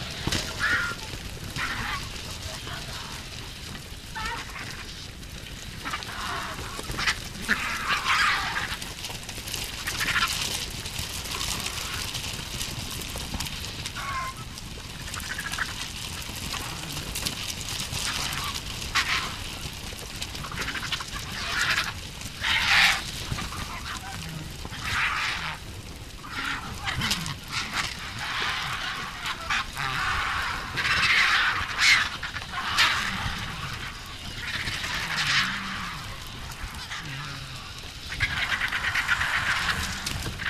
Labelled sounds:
Griffon Vulture (Gyps fulvus)
- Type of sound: call